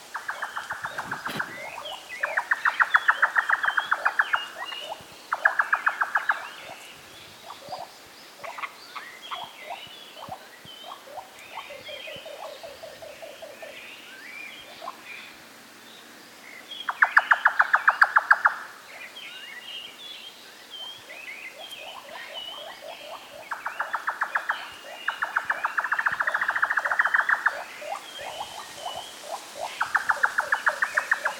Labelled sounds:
Grey Nightjar (Caprimulgus jotaka)
- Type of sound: aberrant
- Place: Wol-Yeongbong (near Gunsan), Jeollabuk-do, South Korea
- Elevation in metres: 60
- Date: 2021-06-12 04:54